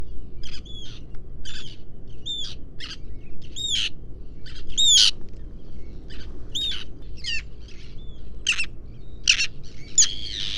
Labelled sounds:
Roseate Tern (Sterna dougallii)
- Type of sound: flight call
- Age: adult
- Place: Carne, Wexford, County Wexford, Ireland
- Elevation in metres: 0
- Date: 2022-07-17 18:00
- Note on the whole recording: Juvenile also present